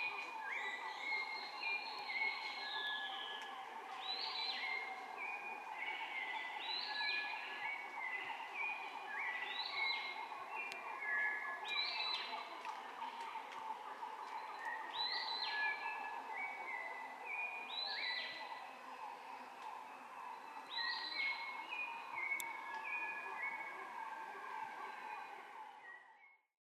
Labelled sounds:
Dot-backed Antbird (Hylophylax punctulatus)
- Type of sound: song